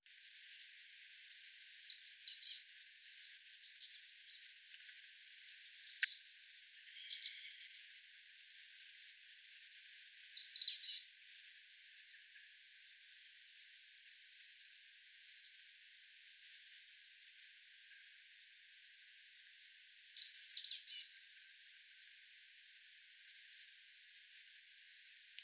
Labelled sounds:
Chestnut-backed Chickadee (Poecile rufescens)
- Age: adult
- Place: Elk Creek Lane Bridge, Gravelford, Coos County, Oregon, United States
- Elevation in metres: 20
- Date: 2021-04-27 14:23